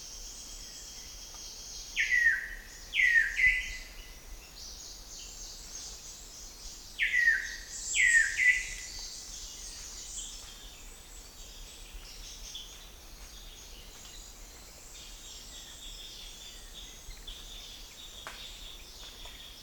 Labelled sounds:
African Emerald Cuckoo (Chrysococcyx cupreus)
- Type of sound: song